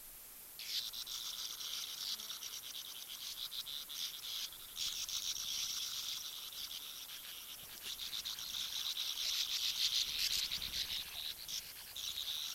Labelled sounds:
Sand Martin (Riparia riparia)